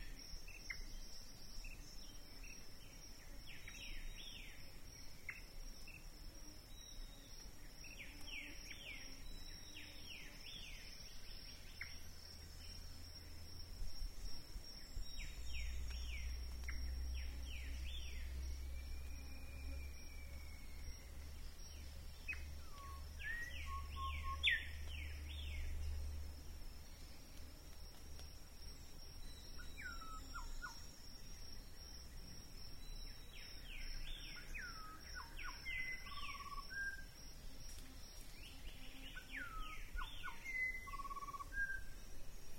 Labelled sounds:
Antioquia Wren (Thryophilus sernai)
- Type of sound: song